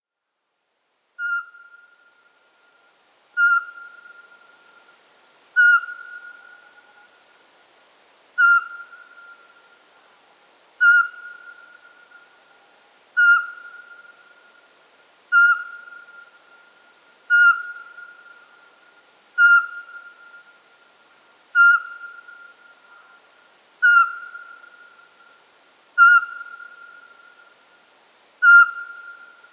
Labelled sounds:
Eurasian Pygmy Owl (Glaucidium passerinum)
- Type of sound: song
- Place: Pillapalu, Anija Parish, Harju maakond, Estonia
- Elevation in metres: 90
- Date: 2021-03-26 22:00
- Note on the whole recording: Spontaneous song during moonlit night. HPF NR